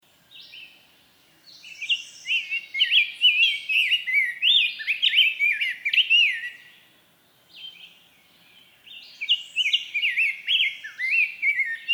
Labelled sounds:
Rose-breasted Grosbeak (Pheucticus ludovicianus)
- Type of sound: song
- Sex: male
- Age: adult
- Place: Downtown Hinsdale (near Hinsdale), Cheshire County, New Hampshire, United States
- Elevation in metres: 70
- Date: 2020-06-02 11:30